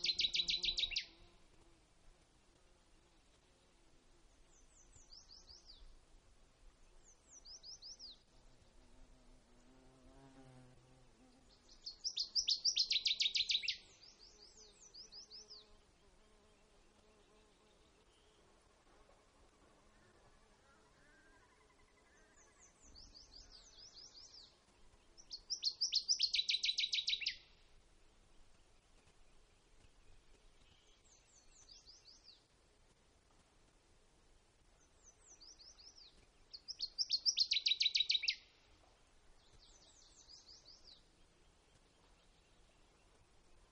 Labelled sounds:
Northern Waterthrush (Parkesia noveboracensis)
- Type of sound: song